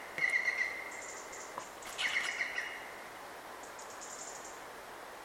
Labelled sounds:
European Green Woodpecker (Picus viridis)
- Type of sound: call
- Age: adult
- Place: Gmina Leszno (near Szymanówek), Warsaw West County, Masovian Voivodeship, Poland
- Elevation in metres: 90
- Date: 2023-07-14 09:00
- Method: in the hand